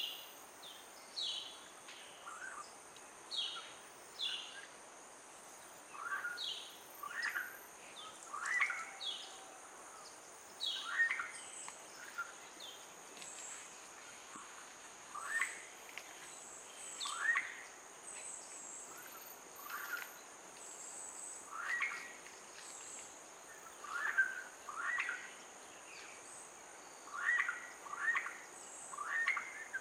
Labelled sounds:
Long-tailed Myna (Mino kreffti)
- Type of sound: call